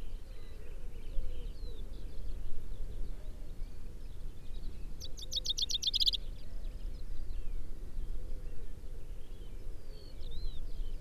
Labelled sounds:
Common Chaffinch (Fringilla coelebs)